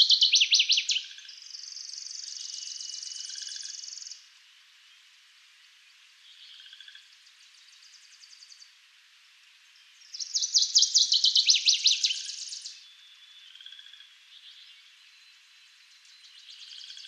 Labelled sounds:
Northern Waterthrush (Parkesia noveboracensis)
- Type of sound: song